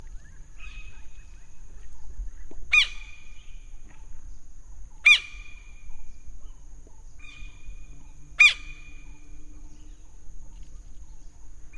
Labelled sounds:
White-bellied Woodpecker (Dryocopus javensis)
- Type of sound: call
- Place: Khotigao, Uttara Kannada, Goa, India
- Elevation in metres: 110
- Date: 2009-03-08 10:45